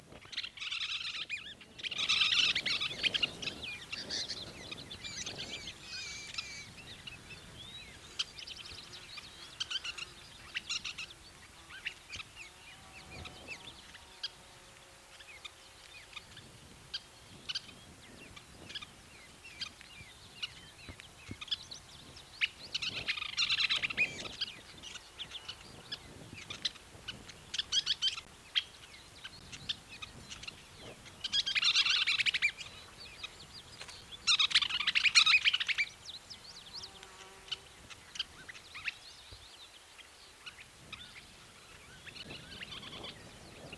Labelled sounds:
Western Kingbird (Tyrannus verticalis)
- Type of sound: call
- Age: adult, juvenile
- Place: Marron Valley, Okanagan-Similkameen, British Columbia, Canada
- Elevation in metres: 600
- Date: 2022-07-20 06:00
- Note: noisy family